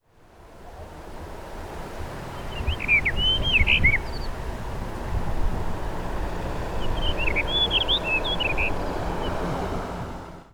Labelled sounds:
Blue Rock Thrush (Monticola solitarius)
- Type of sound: song
- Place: Serra de Tramuntana (near Pollença), Islas Baleares, Islas Baleares, Spain
- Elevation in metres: 260
- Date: 2017-06-20 07:00